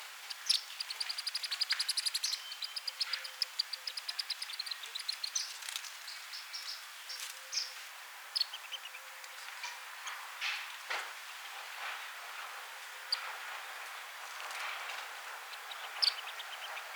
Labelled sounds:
Indian Silverbill (Euodice malabarica)
- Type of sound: alarm call, call, calls at the nest
- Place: Cagnes-sur-Mer, Alpes-Maritimes, Provence-Alpes-Côte d'Azur, France
- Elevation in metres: 10
- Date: 2019-04-05 09:00